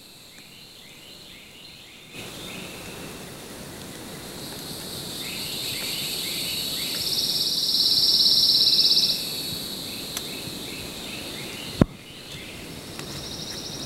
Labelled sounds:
Pine Warbler (Setophaga pinus)
- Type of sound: song